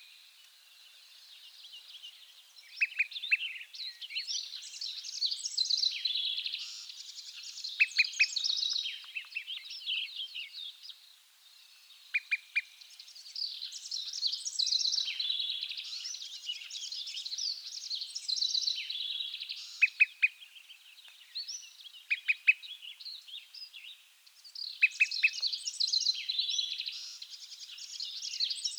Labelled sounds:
Olive-sided Flycatcher (Contopus cooperi)